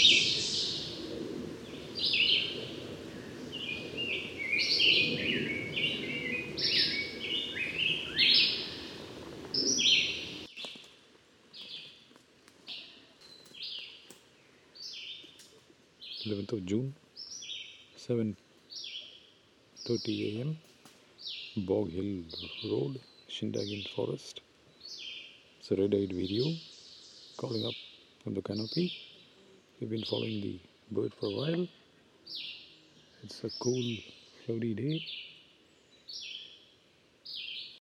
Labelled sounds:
Red-eyed Vireo (Vireo olivaceus)
- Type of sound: call